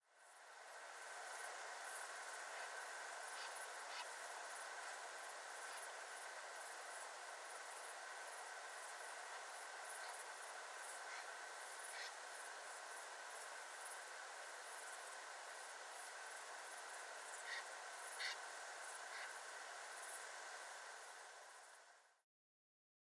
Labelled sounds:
Jack Snipe (Lymnocryptes minimus)
- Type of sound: nocturnal flight call
- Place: Landsort, Nynäshamn Municipality, Stockholms län, Sweden
- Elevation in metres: 10
- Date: 2021-10-04 20:00